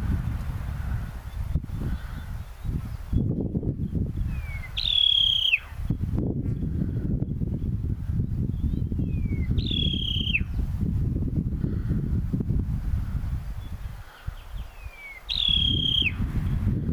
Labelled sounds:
African Rock Pipit (Anthus crenatus)
- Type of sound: song